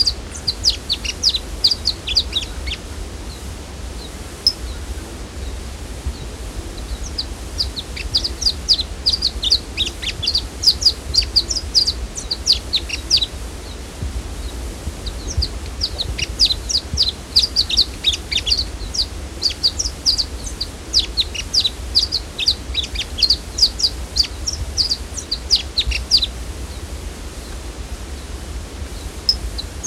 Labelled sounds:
Glossy Flowerpiercer (Diglossa lafresnayii)
- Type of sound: song